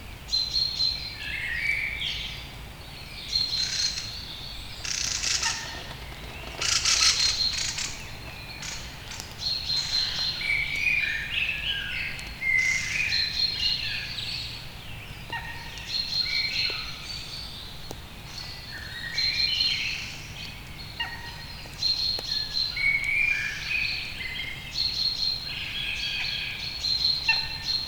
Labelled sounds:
Northern Goshawk (Accipiter gentilis)
- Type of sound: call
- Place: Gemeinde Düns (near Düns), Feldkirch, Vorarlberg, Austria
- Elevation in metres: 650
- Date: 2021-02-27 08:20